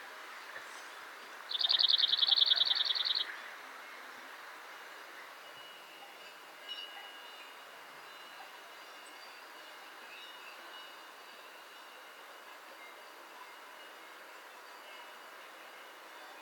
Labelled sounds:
Cirl Bunting (Emberiza cirlus)
- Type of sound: song